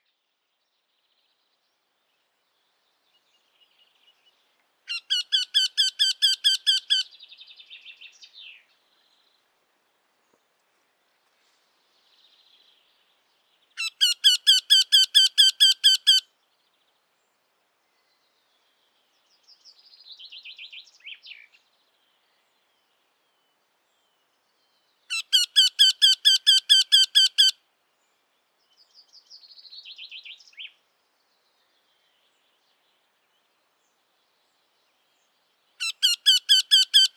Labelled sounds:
Eurasian Wryneck (Jynx torquilla)
- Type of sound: song
- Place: Palupõhja, Puhja Parish, Tartu maakond, Estonia
- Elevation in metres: 40
- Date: 2021-05-30 07:00